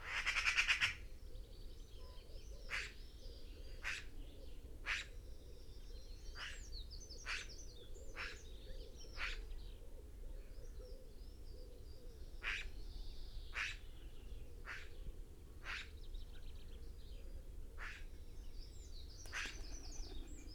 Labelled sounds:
Eurasian Magpie (Pica pica)